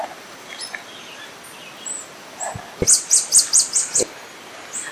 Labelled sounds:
Reddish Hermit (Phaethornis ruber)
- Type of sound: alarm call, flight call
- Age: adult
- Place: Pontal da Barra, Maceió, Alagoas, Brazil
- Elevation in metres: 0
- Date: 2022-01-08 7:54